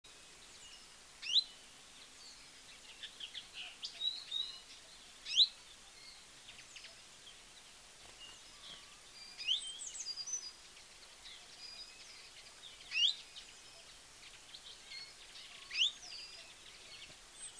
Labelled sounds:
Common Chiffchaff (Phylloscopus collybita)
- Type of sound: call
- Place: arroyo algarbe, hinojos, huelva, andalucía, Spain
- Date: 2016-01-26
- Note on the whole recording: Grabación realizada en un arroyo jalonado de zarzas y algunos álamos que actúa de linde entre un trigal y un olivar